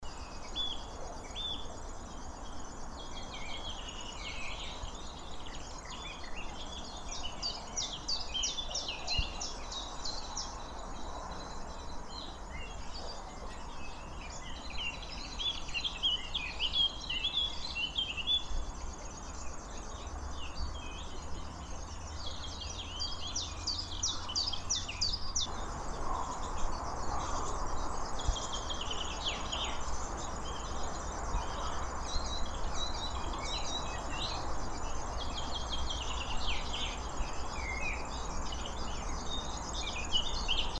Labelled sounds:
River Warbler (Locustella fluviatilis)
- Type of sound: song
- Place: Halmstad, Halmstad, Halland County, Sweden
- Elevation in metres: 0
- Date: 2013-05-18 15:15